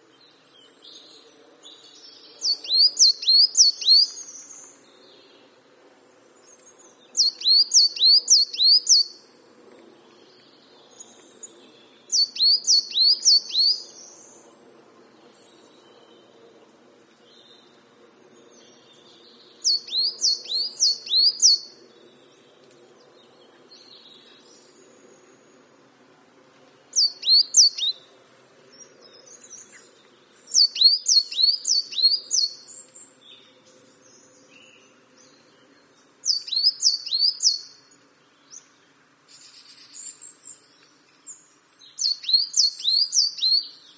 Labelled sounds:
Coal Tit (Periparus ater)
- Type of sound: song